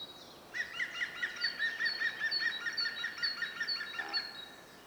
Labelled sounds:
Black Woodpecker (Dryocopus martius)
- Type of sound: call
- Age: adult
- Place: Gmina Góra (near Radosław), Góra County, Lower Silesian Voivodeship, Poland
- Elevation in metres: 100
- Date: 2023-04-11 09:35
- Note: Small coniferous forest. Two birds. No edit